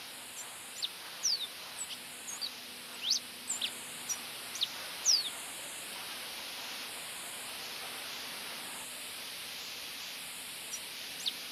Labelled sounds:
Grey-throated Warbling Finch (Microspingus cabanisi)
- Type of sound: song